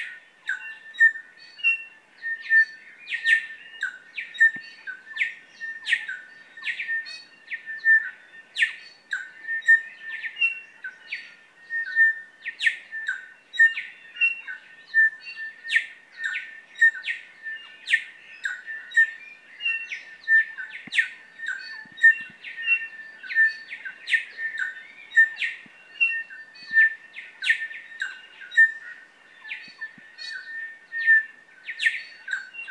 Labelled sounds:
New Zealand Bellbird (Anthornis melanura)
- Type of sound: song